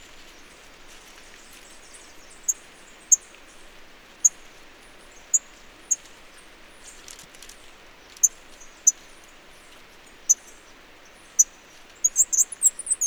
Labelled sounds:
Black-chinned Mountain Tanager (Anisognathus notabilis)